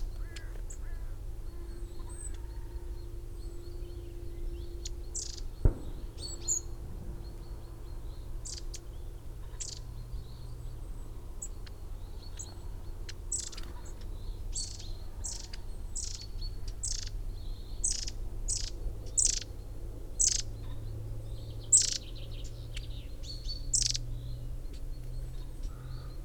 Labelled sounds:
Long-tailed Tit (Aegithalos caudatus)
- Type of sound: call